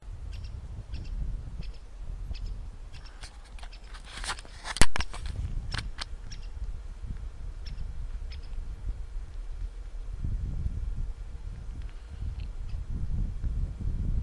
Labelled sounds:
Great Spotted Woodpecker (Dendrocopos major)
- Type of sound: call
- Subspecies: pinetorum
- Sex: male
- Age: adult
- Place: Gmina Kęty (near Kęty), Powiat oświęcimski, Małopolskie, Poland
- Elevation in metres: 280
- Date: 2022-01-22 14:25
- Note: perching on a tree top